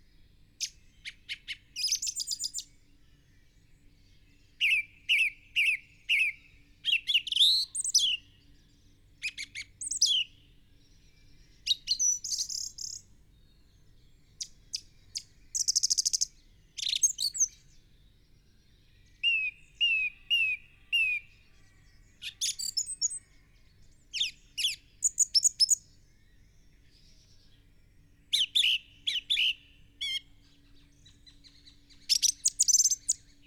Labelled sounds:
Song Thrush (Turdus philomelos)
- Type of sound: song